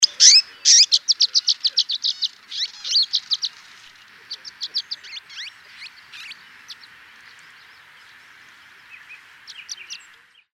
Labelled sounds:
Violet-green Swallow (Tachycineta thalassina)
- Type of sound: song
- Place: Creamers Field, Fairbanks, Fairbanks North Star, Alaska, United States
- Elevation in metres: 140
- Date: 2016-06-09 08:30